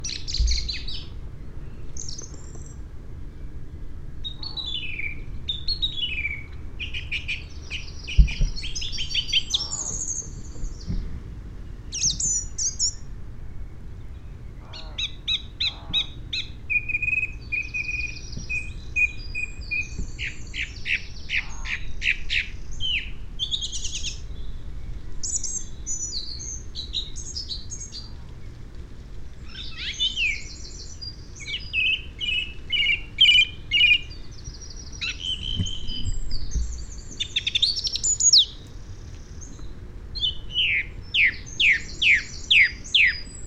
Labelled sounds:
Song Thrush (Turdus philomelos)
- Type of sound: song
- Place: Ireland (near Courtown), Wexford, County Wexford, Ireland
- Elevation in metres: 10
- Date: 2021-05-26 19:00